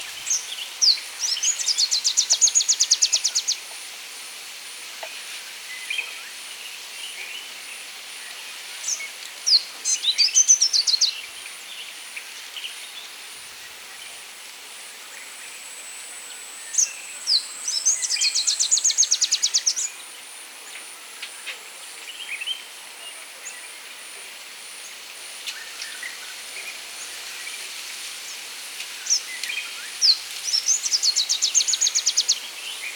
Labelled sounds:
Olive-bellied Sunbird (Cinnyris chloropygius)
- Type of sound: song
- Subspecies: kempi
- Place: Lekki, Lagos, Nigeria
- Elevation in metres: 10
- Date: 2018-02-03 17:30
- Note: song of a sunbird species, same song as in mystery recording XC402172